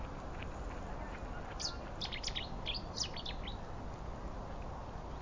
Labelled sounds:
Cetti's Warbler (Cettia cetti)
- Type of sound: call
- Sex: male
- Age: adult
- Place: Great Britain, Somerset, England, United Kingdom
- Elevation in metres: 10
- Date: 2021-09-04 08:00